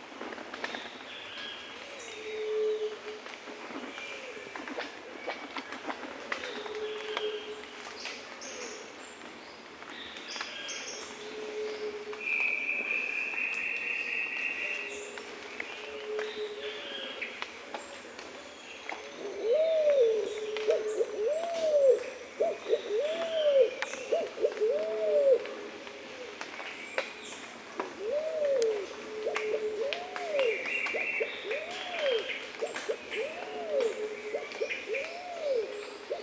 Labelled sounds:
Pale-vented Pigeon (Patagioenas cayennensis)